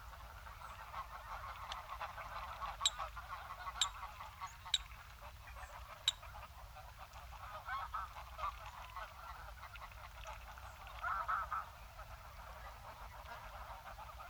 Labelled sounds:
Greylag Goose (Anser anser)